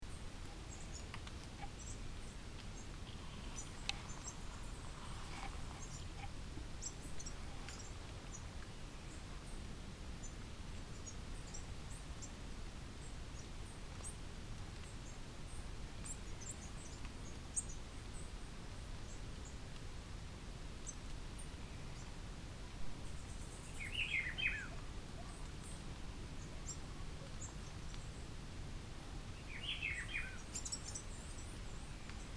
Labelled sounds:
Lacrimose Mountain Tanager (Anisognathus lacrymosus)
- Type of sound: call, contact calls
- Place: Bosque Paja Blanca, Chotas, Cajamarca, Peru
- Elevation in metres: 3000
- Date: 2008-08-06 6:15